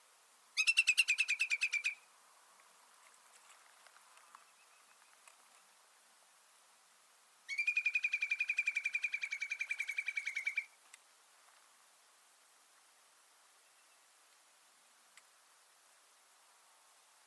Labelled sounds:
Eurasian Whimbrel (Numenius phaeopus)